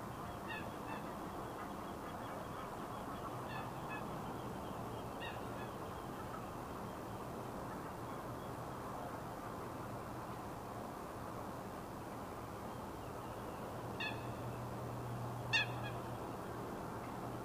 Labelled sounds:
Eurasian Coot (Fulica atra)